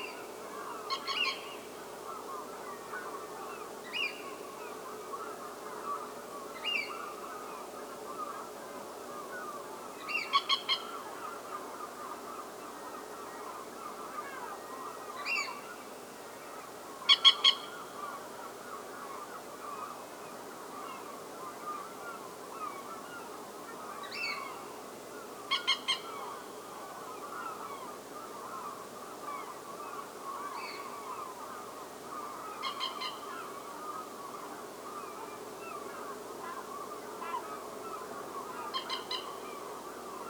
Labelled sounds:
Common Moorhen (Gallinula chloropus)